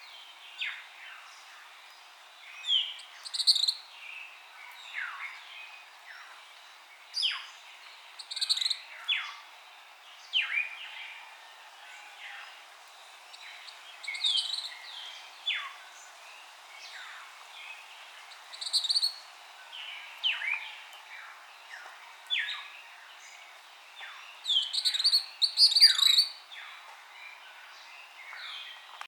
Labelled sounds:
Grey Kingbird (Tyrannus dominicensis)